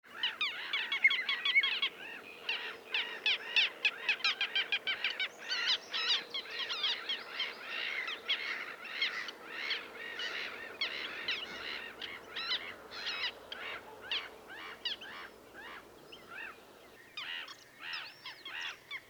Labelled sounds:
Little Gull (Hydrocoloeus minutus)
- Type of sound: call
- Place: Storsjödeltat, Ljungdalen Jämtland, Sweden
- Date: 2011-06-17 09:05